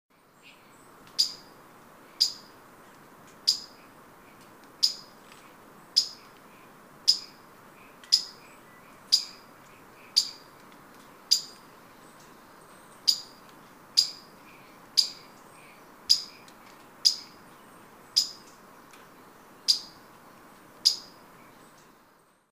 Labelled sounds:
Streaked Tuftedcheek (Pseudocolaptes boissonneautii)
- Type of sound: call
- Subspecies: boissonneautii
- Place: Esmeraldas: Cayapachupa, Cordillera de Toisán, Cotacachi-Cayapas Ecological Reserve, Ecuador
- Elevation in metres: 3000